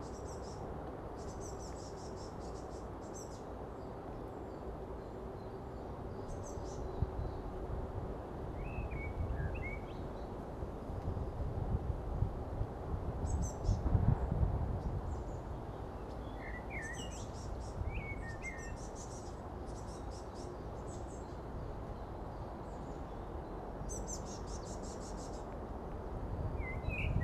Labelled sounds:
Eurasian Blue Tit (Cyanistes caeruleus)
- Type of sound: begging call, call
- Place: Mykolaiv, Mykolaivs'kyi district, Lviv Oblast, Ukraine
- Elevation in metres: 340
- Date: 2023-07-02 11:00